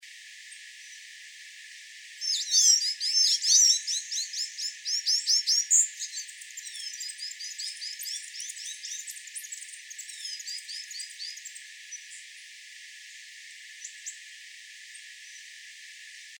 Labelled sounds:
Hooded Mountain Tanager (Buthraupis montana)
- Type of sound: call, song
- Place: Planada Buthraupis - Florencia, Caqueta, Colombia
- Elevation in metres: 2300
- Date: 2021-10-15 10:30